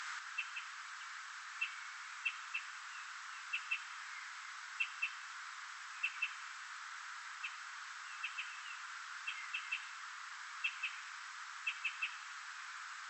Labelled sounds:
Red Crossbill (Loxia curvirostra)
- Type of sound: call
- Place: Siebentischwald, Augsburg, Bavarian Swabia, Bavaria(katta 1), Germany
- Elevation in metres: 500
- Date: 2016-02-12 07:30